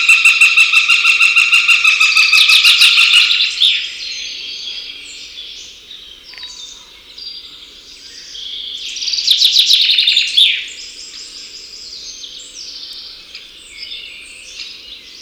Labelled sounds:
Northern Goshawk (Accipiter gentilis)
- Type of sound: call